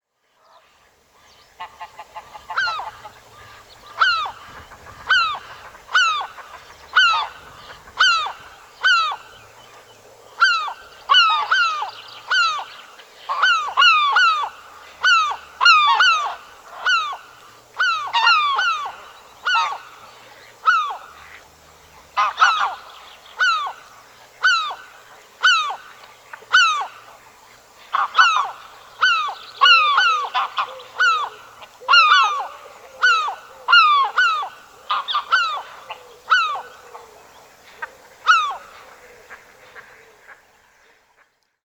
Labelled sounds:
European Herring Gull (Larus argentatus)
- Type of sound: call
- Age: adult
- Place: Viborg, Viborg Municipality, Central Denmark Region, Denmark
- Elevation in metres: 60
- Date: 2023-03-19 13:12